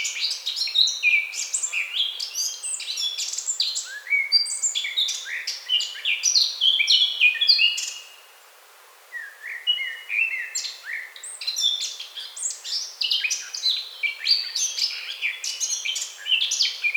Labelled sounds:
Eurasian Blackcap (Sylvia atricapilla)
- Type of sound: song